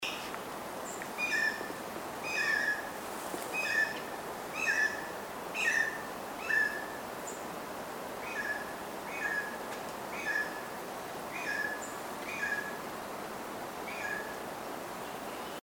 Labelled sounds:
Subtropical Cacique (Cacicus uropygialis)
- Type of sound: call
- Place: Florencia, Caquetá, Colombia
- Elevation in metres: 1500
- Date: 2021-01-08 16:00